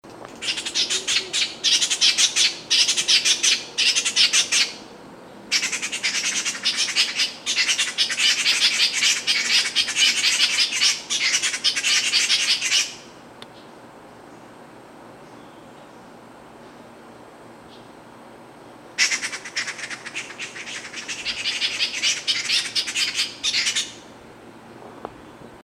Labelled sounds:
Band-backed Wren (Campylorhynchus zonatus)
- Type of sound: song
- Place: La Selva, Sarapiqui, Heredia, Costa Rica
- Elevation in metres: 70
- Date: 2019-07-19 07:30